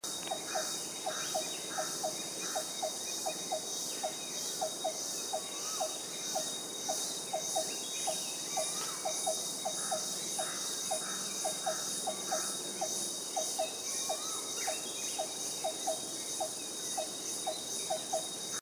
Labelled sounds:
Red-throated Barbet (Psilopogon mystacophanos)
- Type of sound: call
- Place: Sa Khu, Amphoe Thalang, Chang Wat Phuket, Thailand
- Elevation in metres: 10
- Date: 2019-03-05 07:48